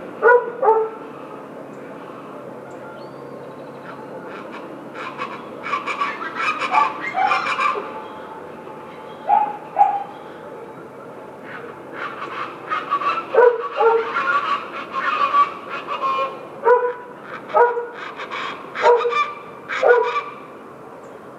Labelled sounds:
Plain Chachalaca (Ortalis vetula)
- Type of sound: song